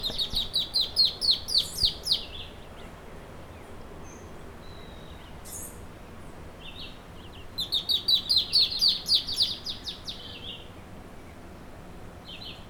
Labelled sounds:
Black-throated Antbird (Myrmophylax atrothorax)
- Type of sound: song
- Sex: female, male
- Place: Tangará da Serra, Campo Novo do Parecis, Mato Grosso, Brazil
- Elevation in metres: 300
- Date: 2015-10-05 07:30